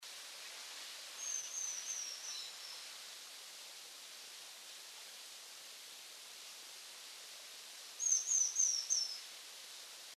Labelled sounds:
Pin-tailed Manakin (Ilicura militaris)
- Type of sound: song
- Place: Vale dos Garcias, Aiuruoca, Minas Gerais, Brazil
- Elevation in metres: 1670
- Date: 2022-03-22 7:03
- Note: DCB 844-1o